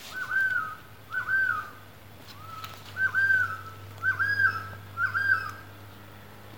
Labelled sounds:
Golden-headed Quetzal (Pharomachrus auriceps)
- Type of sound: song
- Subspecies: auriceps
- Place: San Sebastián de La Castellana, municipio El Retiro, departamento de Antioquia, Colombia
- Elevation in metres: 2800
- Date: 2018-05-20 08:50